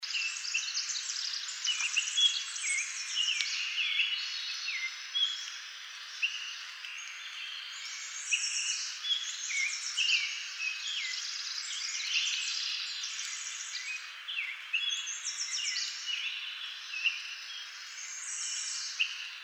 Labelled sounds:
Swainson's Thrush (Catharus ustulatus)
- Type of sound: call, song
- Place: 10 km N of Stewart, British Columbia, Canada
- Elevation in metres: 80
- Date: 2014-06-24 05:12
- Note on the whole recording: Individual No 2 recorded here (or close to it); this may be a hybrid zone, more toward the swainsoni end, but some signs of ustulatus in this area; this call sounds more toward swainsoni to me than ustulatus; intervals shortened at 1:03 by 31 seconds, and 1:30 by 18 seconds